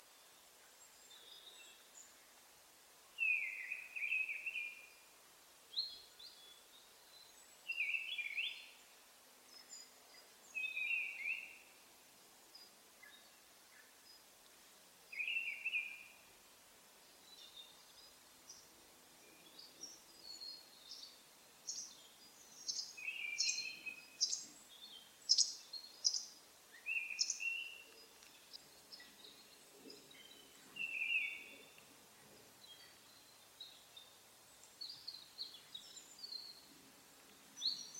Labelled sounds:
Mistle Thrush (Turdus viscivorus)
- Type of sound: song
- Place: PP das Lagoas de Bertiandos, Ponte de Lima, Viana do Castelo, Portugal
- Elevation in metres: 10
- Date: 2023-03-19 17:50